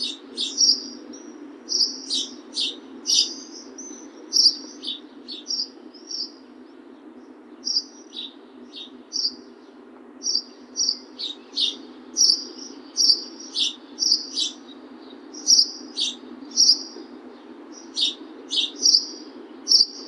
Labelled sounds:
House Sparrow (Passer domesticus)